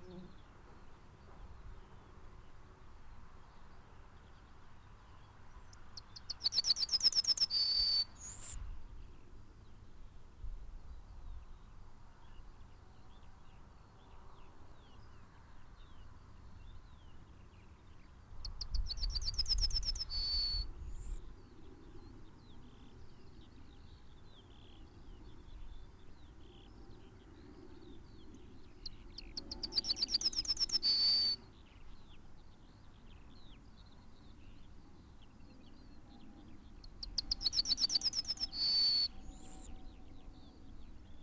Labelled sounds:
Corn Bunting (Emberiza calandra)